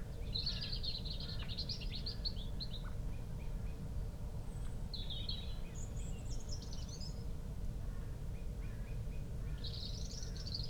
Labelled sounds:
European Robin (Erithacus rubecula)
- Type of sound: song